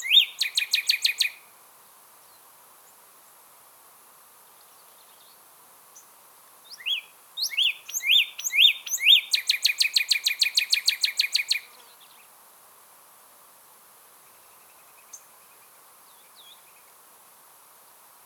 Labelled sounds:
Northern Cardinal (Cardinalis cardinalis)
- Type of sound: song